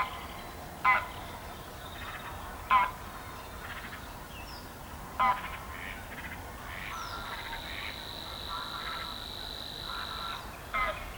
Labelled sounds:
Savi's Warbler (Locustella luscinioides)
- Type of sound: song